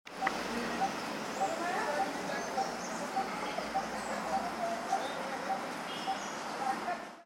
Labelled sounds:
Coppersmith Barbet (Psilopogon haemacephalus)
- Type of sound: song
- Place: Gopalapura, Mysore, Karnataka, India
- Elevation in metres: 800
- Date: 2014-11-23 08:00